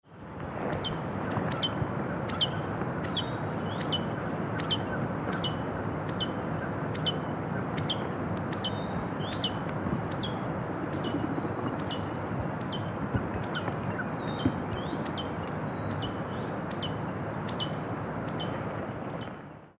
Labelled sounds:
Hooded Mountain Tanager (Buthraupis montana)
- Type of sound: dawn song
- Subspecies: cucullata
- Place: Napo: 4.5 km below Oyacachi, Ecuador
- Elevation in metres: 3380
- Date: 1996-01-13 05:55